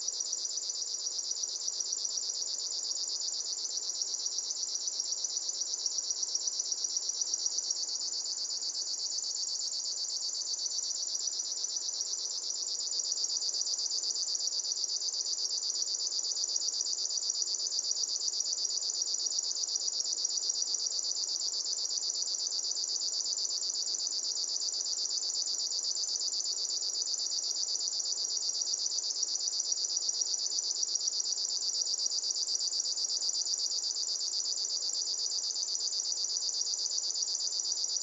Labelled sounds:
River Warbler (Locustella fluviatilis)
- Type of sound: song